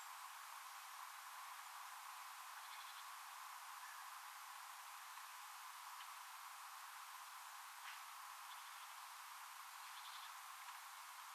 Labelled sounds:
Eurasian Blue Tit (Cyanistes caeruleus)
- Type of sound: alarm